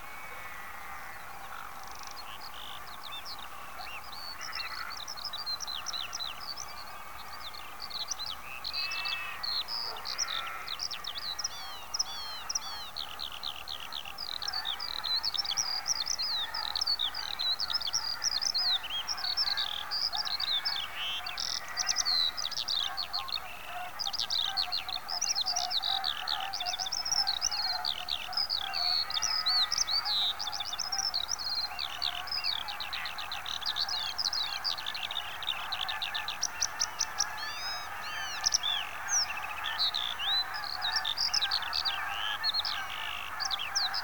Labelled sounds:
Eurasian Skylark (Alauda arvensis)
- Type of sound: song
- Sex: male
- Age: adult
- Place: Tacumshin Lake (East End), County Wexford, Ireland
- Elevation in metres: 0
- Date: 2024-04-19 19:00